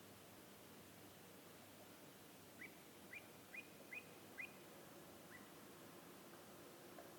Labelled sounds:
Pied Avocet (Recurvirostra avosetta)
- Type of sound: call, flight call, nocturnal flight call
- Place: Goeree-Overflakkee (near Ooltgensplaat), Goeree-Overflakkee, Zuid-Holland, Netherlands
- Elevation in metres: 0
- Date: 2020-04-28 23:09